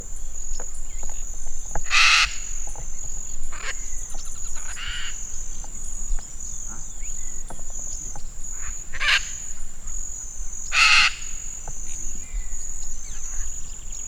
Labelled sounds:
Chestnut-fronted Macaw (Ara severus)
- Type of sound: flight call, song
- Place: Cerro Azúl, Serranía de la Lindosa, San José Del Guaviare, Guaviare, Colombia
- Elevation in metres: 220
- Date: 2016-10-23 08:00